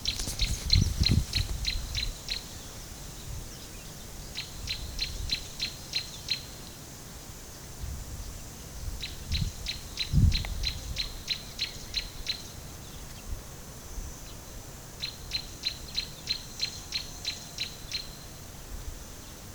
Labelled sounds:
Green-backed Camaroptera (Camaroptera brachyura)
- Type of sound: song
- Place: University Campus, Maiduguri, Borno, Nigeria
- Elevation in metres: 340
- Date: 2020-08-21 15:30